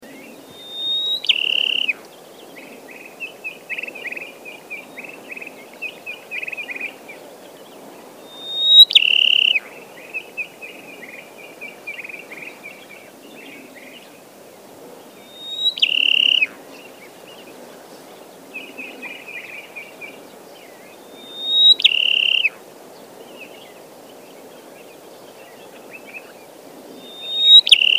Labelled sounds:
African Rock Pipit (Anthus crenatus)
- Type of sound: song
- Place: Hagesdam Koppie, Free State, Free State, South Africa
- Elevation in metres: 1400
- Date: 2011-06-17 09:30
- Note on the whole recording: male respond to playback. Sing for about 7 minutes (and recorded) from rock perch